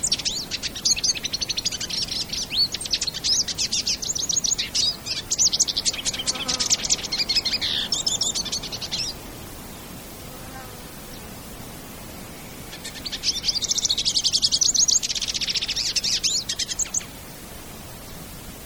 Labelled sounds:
Hooded Siskin (Spinus magellanicus)
- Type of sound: song